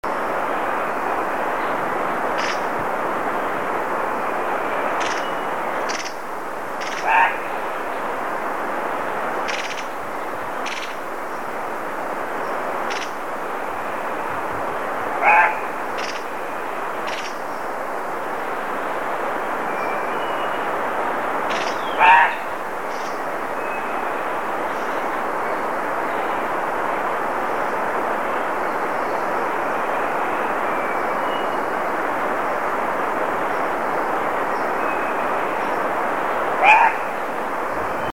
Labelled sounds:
Sharp-tailed Streamcreeper (Lochmias nematura)
- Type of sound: call?
- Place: Montana Negra: Camp I, s. Cordillera del Condor, Cajamarca, Peru
- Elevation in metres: 1650
- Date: 2002-05-31